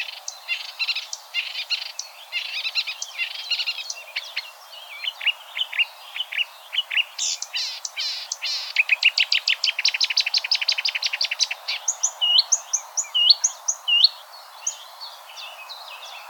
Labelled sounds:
Marsh Warbler (Acrocephalus palustris)
- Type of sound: song